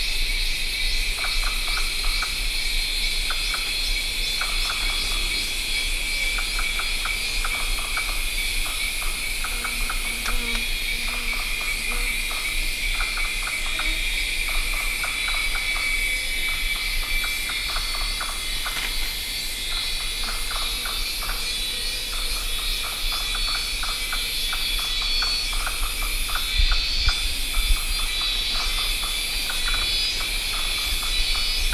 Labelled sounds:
Green-backed Trogon (Trogon viridis)
- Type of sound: call, group calls
- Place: North of Los Indios, Federico Roman, Pando Department, Bolivia
- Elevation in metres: 150
- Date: 2021-08-28 10:59
- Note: at about 15m distance there about 4-6 Trogons making these funny click noises